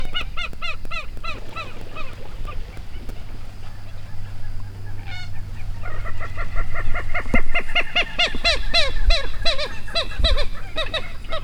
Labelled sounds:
Common Gallinule (Gallinula galeata)
- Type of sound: call
- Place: Hunters' Access to Merritt Island, Florida, United States
- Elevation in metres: 0
- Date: 2023-02-07 10:00
- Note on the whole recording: Unmodified recording. Birds were in waterway next to recordist, and the voices recorded came from four different directions, as if they were contact calls. Ideal recording conditions: no wind, no other humans nearby, no airplanes, quiet water. Several other species of birds present, but they were quiet during this recording